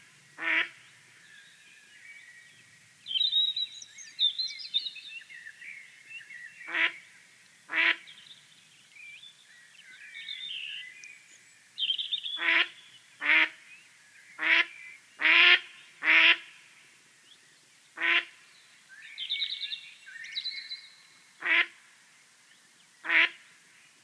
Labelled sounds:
Mallard (Anas platyrhynchos)
- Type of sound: call